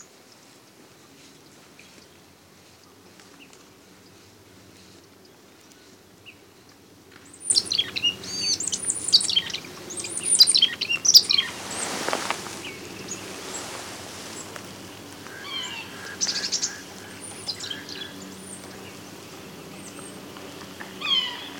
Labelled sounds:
Mountain Chickadee (Poecile gambeli)
- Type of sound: call, song
- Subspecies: inyoensis
- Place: Sherman Pass Road/Road 22S12 junction, Sierra Nevada, Tulare County, California, United States
- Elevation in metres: 1800
- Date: 2017-09-15 10:00
- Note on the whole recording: Foraging low down in a fir tree within fairly recently burnt and now very open forest